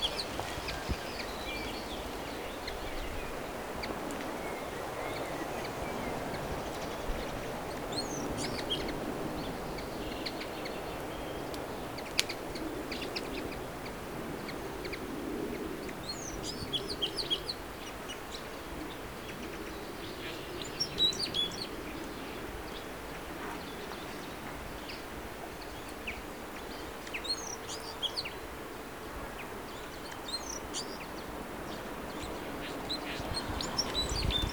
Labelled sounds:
Red Crossbill (Loxia curvirostra)